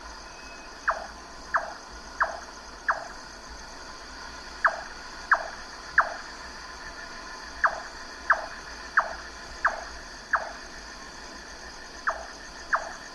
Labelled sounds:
Large-tailed Nightjar (Caprimulgus macrurus)
- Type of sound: song
- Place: Corbett NP, Uttaranchal, India
- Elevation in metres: 600